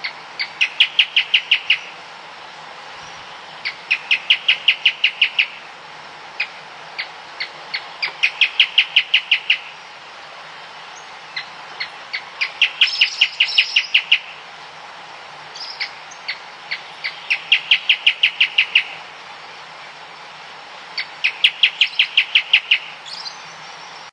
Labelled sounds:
Band-tailed Hornero (Furnarius figulus)
- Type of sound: song